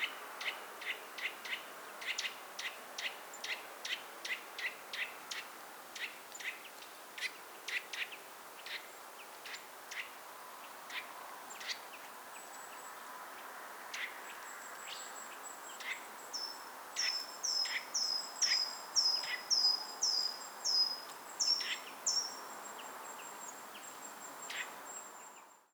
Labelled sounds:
Eurasian Nuthatch (Sitta europaea)
- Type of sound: call